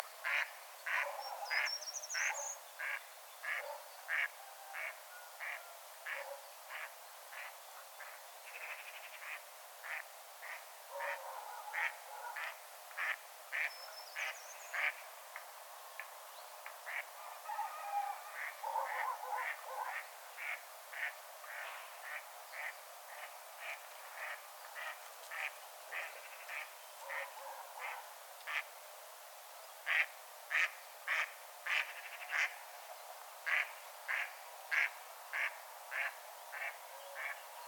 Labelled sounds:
Mallard (Anas platyrhynchos)
- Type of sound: flight call
- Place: Arrondissement de Narbonne (near Port-la-Nouvelle), Aude, Occitanie, France
- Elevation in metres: 0
- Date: 2023-04-05 11:00